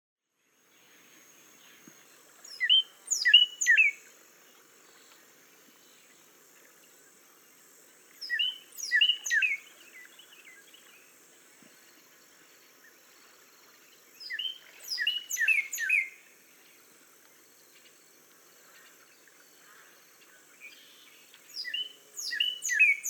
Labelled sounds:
Northern Cardinal (Cardinalis cardinalis)
- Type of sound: song
- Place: Scrub Ridge Trail, Merritt Island NWR, Brevard County, Florida, United States
- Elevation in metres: 0
- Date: 2013-07-20 07:48